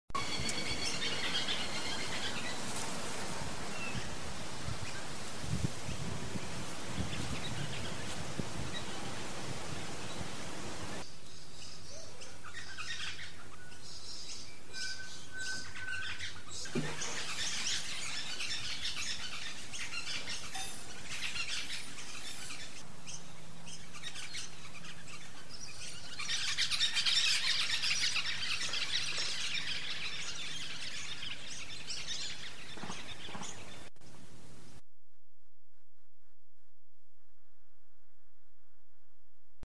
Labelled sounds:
Pale-headed Rosella (Platycercus adscitus)
- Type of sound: song
- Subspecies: palliceps
- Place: Burpengary Qld, Australia
- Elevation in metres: 11
- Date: 2011-09-04
- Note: End of recording louder as 4 Pale-headed Rosellas take flight